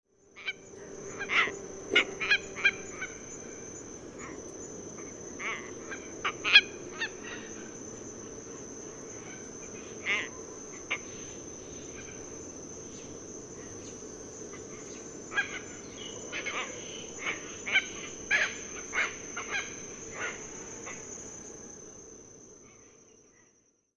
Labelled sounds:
Red-tailed Tropicbird (Phaethon rubricauda)
- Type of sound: call
- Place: Avatiu Valley, Avarua, Rarotonga, Cook Islands, New Zealand
- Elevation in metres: 300
- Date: 2012-08-01 15:37
- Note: Possibly courtship behaviour. Two birds flying about in front of colony in cliff, hovering in the air and connecting with their bills. Recording equipment: Telinga Pro 7 Stereo Dat Mic, Sound devices 702